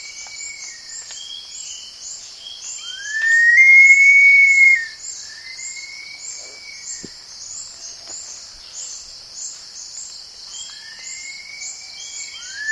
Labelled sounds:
Green-backed Kingfisher (Actenoides monachus)
- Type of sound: song